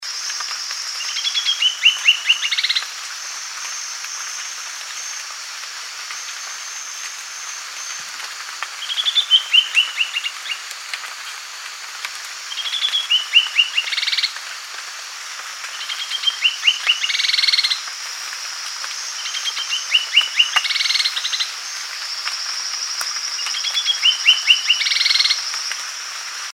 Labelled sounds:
Black-tailed Leaftosser (Sclerurus caudacutus)
- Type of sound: song
- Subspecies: brunneus
- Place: Sacha Lodge, Rio Napo, Orellana, Ecuador
- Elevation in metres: 250
- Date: 2003-09-22 07:15